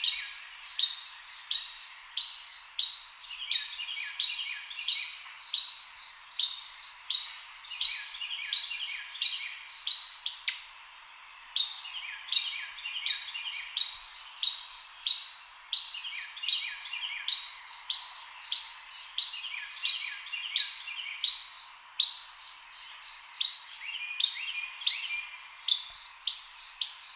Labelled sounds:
Acadian Flycatcher (Empidonax virescens)
- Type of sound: dawn song